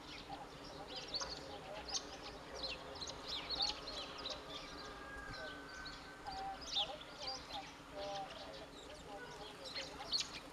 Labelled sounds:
Eurasian Tree Sparrow (Passer montanus)